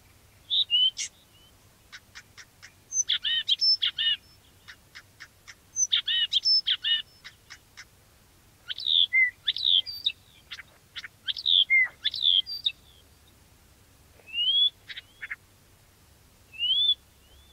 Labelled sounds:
Blyth's Reed Warbler (Acrocephalus dumetorum)